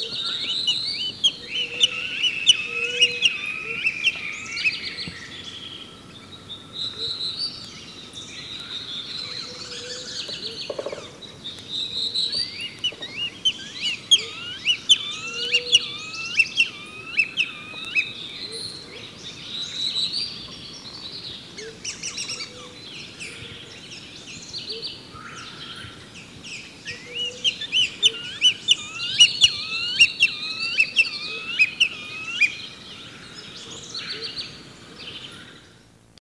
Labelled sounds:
Strong-billed Woodcreeper (Xiphocolaptes promeropirhynchus)
- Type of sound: song